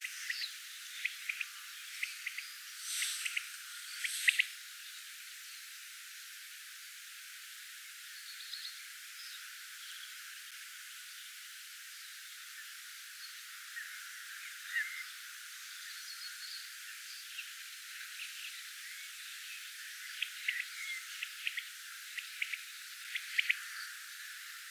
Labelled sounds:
Common Quail (Coturnix coturnix)
- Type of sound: song
- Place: Westbroek, De Bilt, Utrecht, Netherlands
- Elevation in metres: 0
- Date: 2016-05-18 14:00